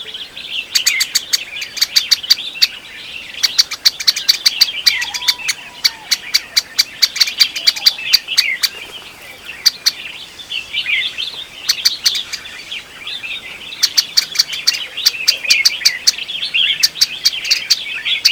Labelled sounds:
Hill Prinia (Prinia superciliaris)
- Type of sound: alarm call